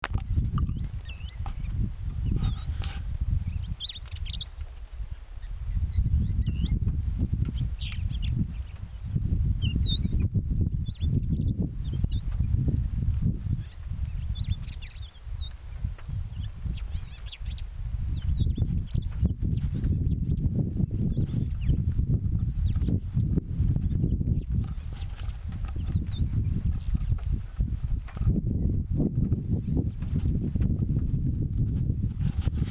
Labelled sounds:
Large-billed Lark (Galerida magnirostris)
- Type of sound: call
- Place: Klipheuwek, Moorreesburg area, Western Cape, South Africa
- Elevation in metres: 90
- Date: 2018-03-10 10:00